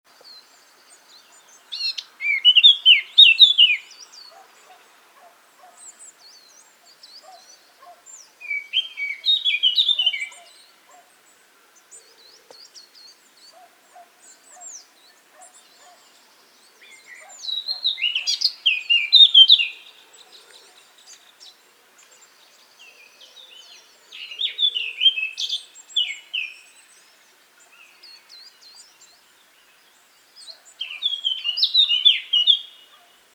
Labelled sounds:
Eurasian Blackcap (Sylvia atricapilla)
- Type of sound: song
- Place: above Desolu, Sardegna, Italy
- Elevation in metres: 1200
- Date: 2018-08-04